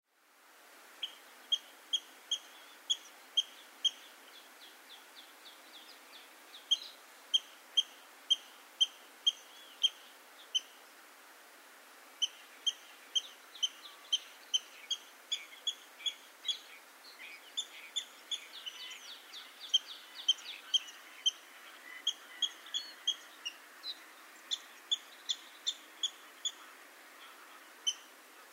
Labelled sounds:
Water Rail (Rallus aquaticus)
- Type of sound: call
- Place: Buytenpark dgp, Zoetermeer, ZH, Netherlands
- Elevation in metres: -5
- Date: 2012-09-05 08:45
- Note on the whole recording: Two endlessly calling birds from reedbed. Recording distance ca 70 m. Amplified, filtered. [52.073, 4.447]